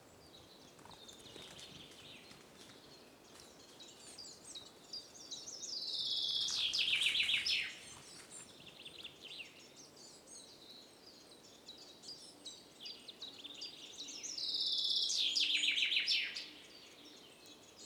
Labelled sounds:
Common Chaffinch (Fringilla coelebs)
- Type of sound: song